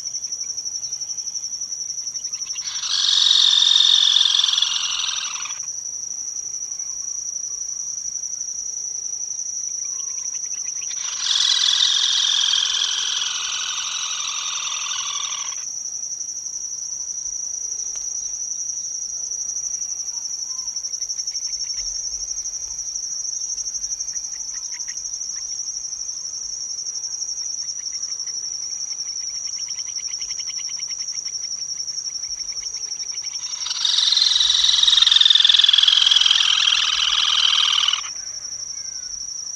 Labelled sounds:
Rufous-sided Crake (Laterallus melanophaius)
- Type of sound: song